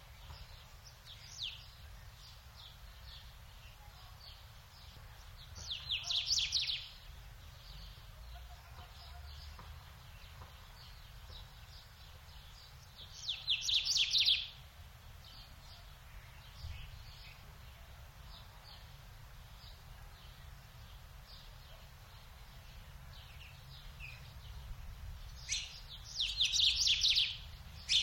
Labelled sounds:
House Bunting (Emberiza sahari)
- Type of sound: song